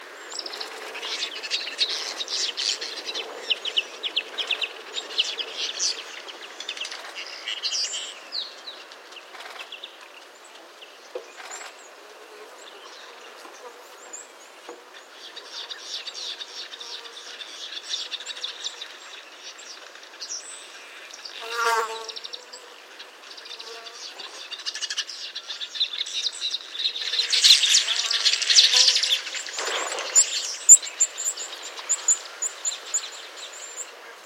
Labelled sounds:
Village Weaver (Ploceus cucullatus)
- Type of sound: song
- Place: Ruaha National Park, Iringa, Tanzania
- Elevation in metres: 1000
- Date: 2018-12-30 16:00
- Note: Zoom H5, Telinga MK2 Birds sitting in bushes near the road, nesting colony